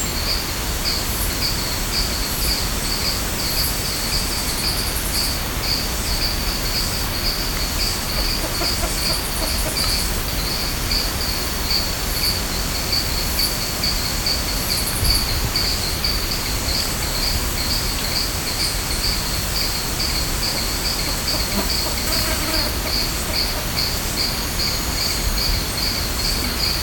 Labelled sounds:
Madagascar Blue Pigeon (Alectroenas madagascariensis)
- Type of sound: song